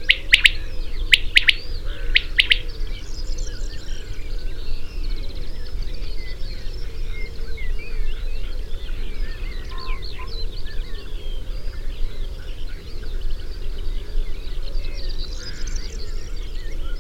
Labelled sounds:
Common Quail (Coturnix coturnix)
- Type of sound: call